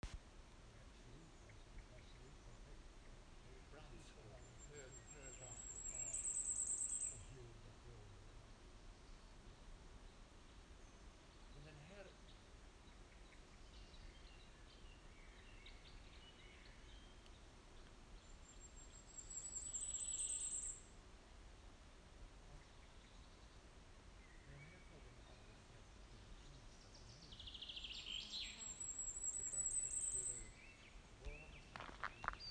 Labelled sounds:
Common Firecrest (Regulus ignicapilla)
- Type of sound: song
- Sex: male
- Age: adult
- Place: Norbylund, Uppsala, Uppsala län, Sweden
- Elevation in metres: 50
- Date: 2020-06-27 06:30